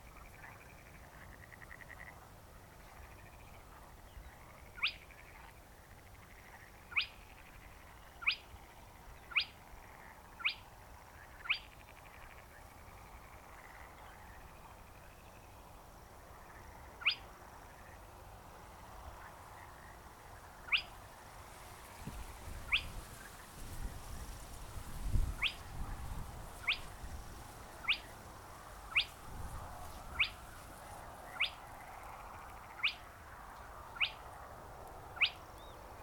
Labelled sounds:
Spotted Crake (Porzana porzana)
- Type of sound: song
- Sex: male
- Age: adult
- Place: Arrondissement d'Abbeville (near Forest-Montiers), Somme, Hauts-de-France, France
- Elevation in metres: 0
- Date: 2021-06-22 22:52